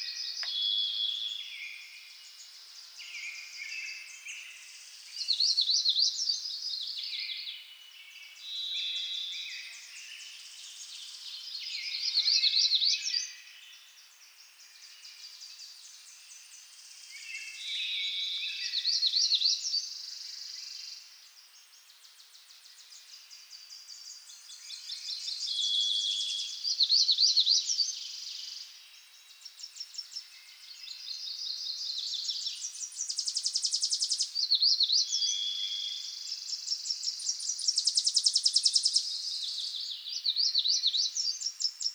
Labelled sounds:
Magnolia Warbler (Setophaga magnolia)
- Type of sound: song